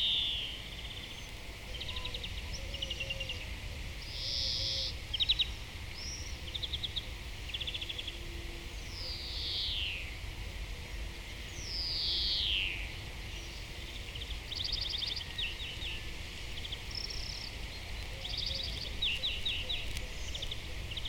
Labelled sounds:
European Greenfinch (Chloris chloris)
- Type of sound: song